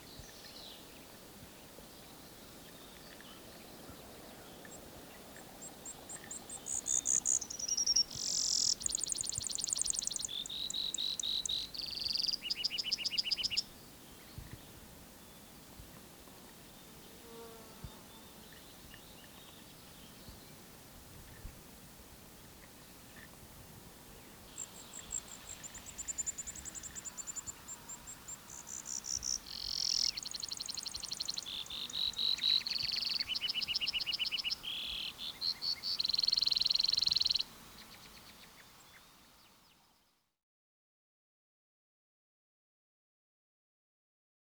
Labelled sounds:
Brewer's Sparrow (Spizella breweri)
- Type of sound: song